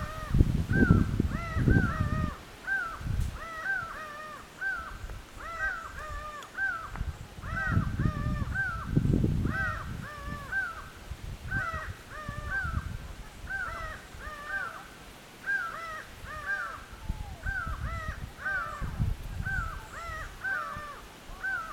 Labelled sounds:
Laughing Falcon (Herpetotheres cachinnans)